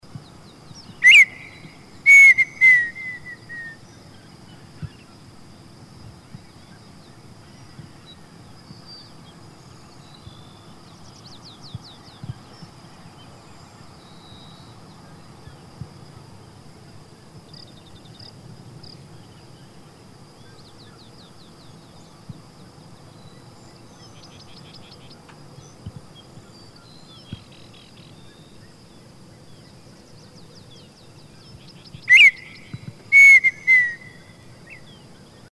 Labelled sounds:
Red-winged Tinamou (Rhynchotus rufescens)
- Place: Tapira, Minas Gerais state, Brazil
- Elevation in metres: 1000
- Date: 2006-02-07 07:00